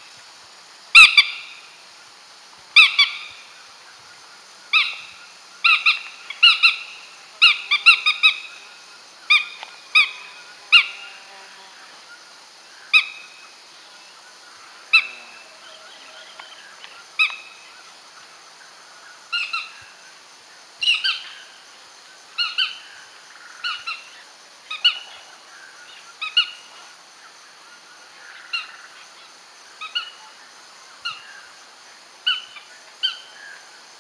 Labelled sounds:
Orange-breasted Falcon (Falco deiroleucus)